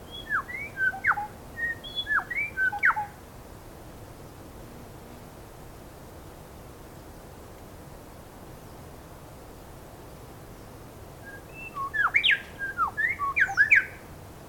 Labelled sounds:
Whiskered Wren (Pheugopedius mystacalis)